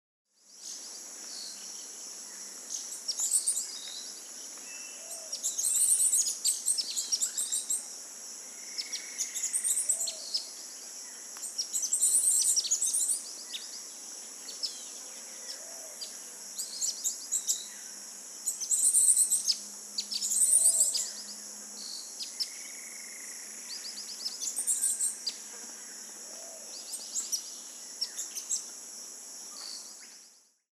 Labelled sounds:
Opal-rumped Tanager (Tangara velia)
- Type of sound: call, song
- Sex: female, male
- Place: ZF2 km 34, 80km north of Manaus, Brazil
- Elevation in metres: 110
- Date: 2014-07-21 09:30